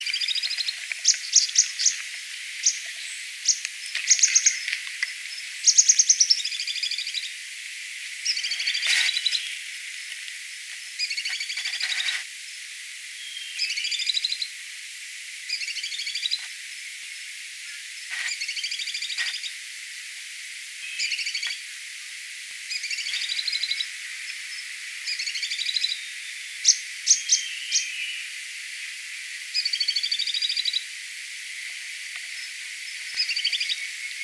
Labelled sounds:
Fork-tailed Sunbird (Aethopyga christinae)
- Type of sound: call
- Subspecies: christinae
- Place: Jianfengling, Hainan, China
- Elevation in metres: 500
- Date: 2018-12-02 09:30